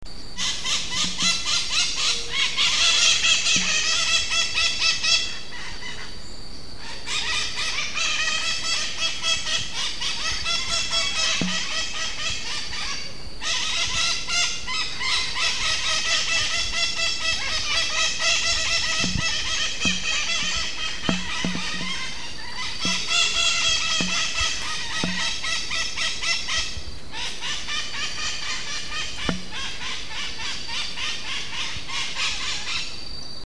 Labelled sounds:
White-eyed Parakeet (Psittacara leucophthalmus)
- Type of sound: call
- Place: Mata do Barão, Londrina - PR, Brazil
- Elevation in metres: 600
- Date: 2010-10-27 7:40